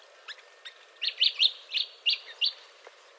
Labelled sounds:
Brown-backed Honeyeater (Ramsayornis modestus)
- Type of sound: call
- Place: Sorong Manoi (near Sorong), Kota Sorong, Papua Barat, Indonesia
- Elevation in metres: 0
- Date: 2017-09-10 16:30